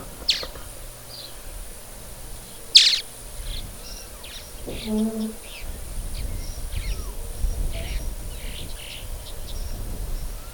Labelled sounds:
Grey-breasted Martin (Progne chalybea)
- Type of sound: flight call
- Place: South of Pixaim, Mato Grosso, Brazil
- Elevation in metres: 115
- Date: 1993-11-18